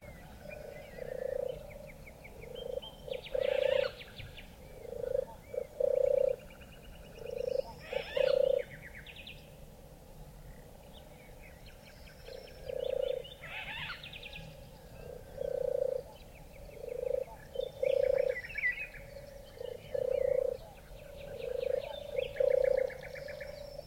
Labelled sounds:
European Turtle Dove (Streptopelia turtur)
- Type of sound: song
- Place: Sidi Yahya, Morocco
- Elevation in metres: 400
- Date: 2012-04-26 06:00